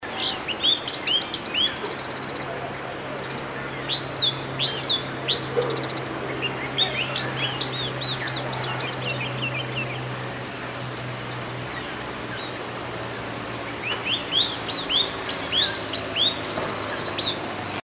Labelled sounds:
Red-faced Cisticola (Cisticola erythrops)
- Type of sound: call, song
- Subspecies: erythrops
- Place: Hotel Mondial, Bamenda, Cameroon
- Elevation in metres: 1300
- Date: 2012-04-03
- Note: Several of these were heard singing regularly from the balcony in the brush/grass gulley behind the hotel